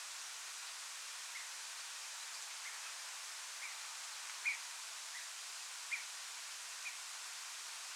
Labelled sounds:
Eurasian Dotterel (Charadrius morinellus)
- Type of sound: flight call, nocturnal flight call
- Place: Arnhem, Arnhem, Gelderland, Netherlands
- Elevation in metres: 10
- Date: 2019-08-23 01:41